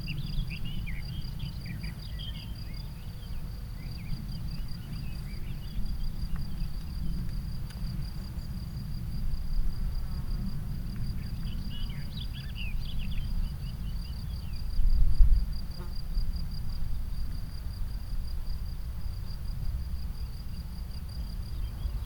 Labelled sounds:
Barred Warbler (Curruca nisoria)